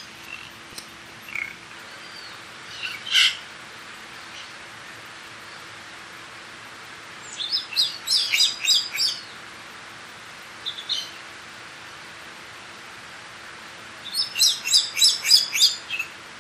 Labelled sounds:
Yellow-rumped Cacique (Cacicus cela)
- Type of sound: song